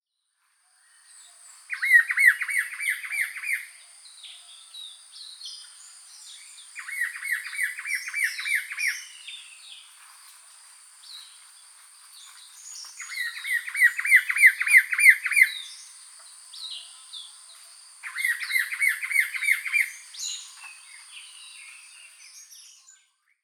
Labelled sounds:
Buff-breasted Paradise Kingfisher (Tanysiptera sylvia)
- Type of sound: song
- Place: Julatten, Mareeba Shire, Queensland, Australia
- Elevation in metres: 460
- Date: 2020-01-15 08:30